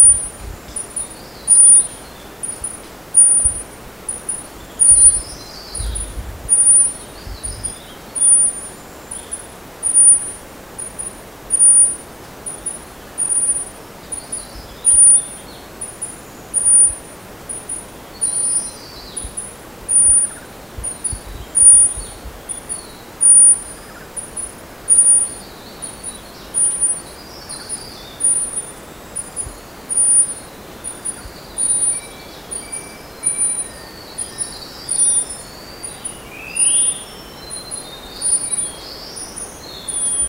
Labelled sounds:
Bornean Stubtail (Urosphena whiteheadi)
- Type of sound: song